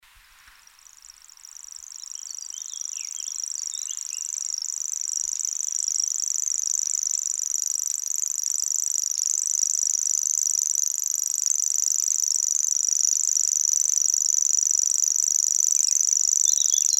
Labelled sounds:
Common Grasshopper Warbler (Locustella naevia)
- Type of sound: song
- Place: Mammendorf See, Oberbayern, Bayern, Germany
- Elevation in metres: 550
- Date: 2017-04-23 19:00
- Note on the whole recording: Habitat: Field with young conifer trees. Editing: High-pass filter, cutoff frequency 1kHz, some amplification. Equipment: Olympus WS-822 digital recorder